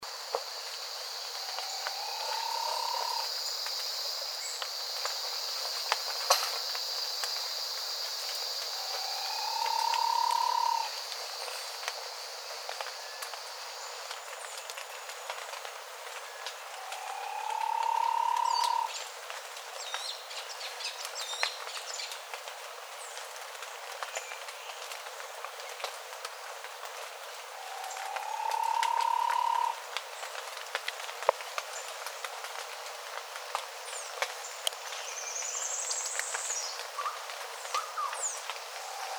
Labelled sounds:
White-breasted Tapaculo (Eleoscytalopus indigoticus)
- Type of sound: song
- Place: Parque Estadual Intervales, SP, Brazil
- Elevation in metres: 850
- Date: 2011-02-15 09:25
- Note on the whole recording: Response to playback from a fixed perch very near ground in dense understory along roadbank in tropical forest with broken canopy